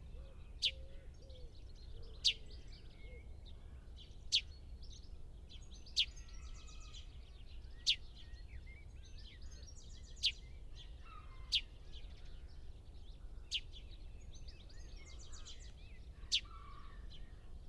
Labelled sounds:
Eurasian Tree Sparrow (Passer montanus)
- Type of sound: call